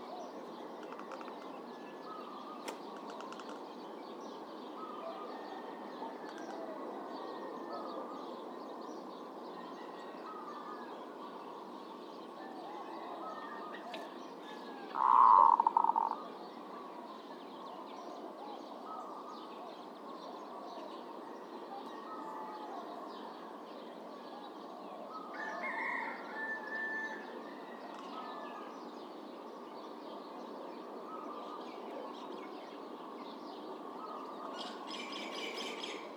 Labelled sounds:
Zebra Dove (Geopelia striata)